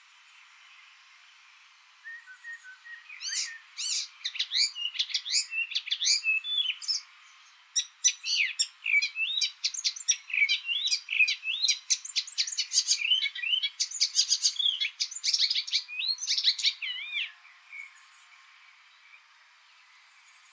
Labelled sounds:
Icterine Warbler (Hippolais icterina)
- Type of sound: song